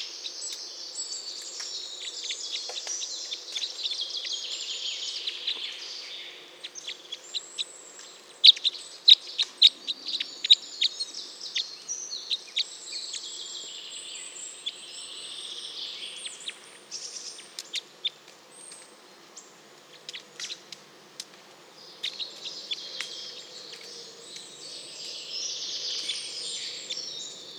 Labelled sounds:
Red Crossbill (Loxia curvirostra)